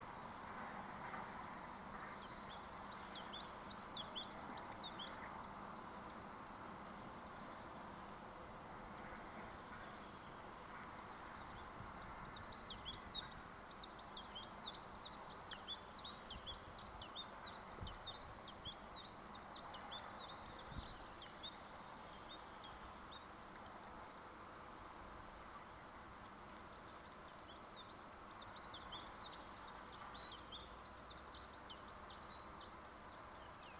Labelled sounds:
Common Chiffchaff (Phylloscopus collybita)
- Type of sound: song
- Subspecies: fulvescens
- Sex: male
- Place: Zvenigovsky District, Mari El Republic, Russian Federation
- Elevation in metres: 60
- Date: 2013-05-09 09:00